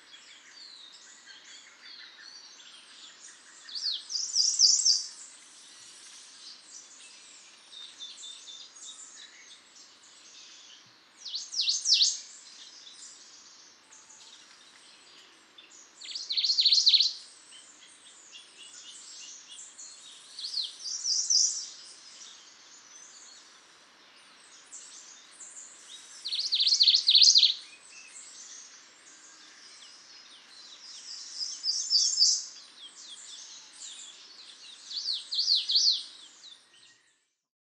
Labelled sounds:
Ijima's Leaf Warbler (Phylloscopus ijimae)
- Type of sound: song